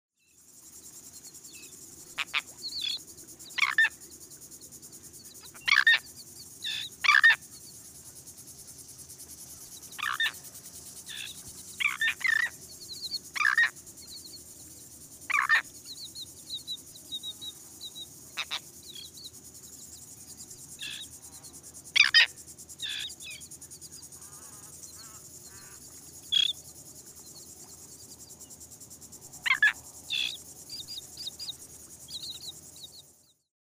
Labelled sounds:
Royal Tern (Thalasseus maximus)
- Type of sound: begging call, call, flight call
- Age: juvenile
- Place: Merritt Island NWR, Pumphouse Road, Brevard County, Florida, United States
- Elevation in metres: 0
- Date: 2015-08-06 11:18
- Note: -single adult Royal Tern in short flight above flock with buzzy call at take-off, it landed and then quit calling -high-pitched calls from juveniles on ground in flock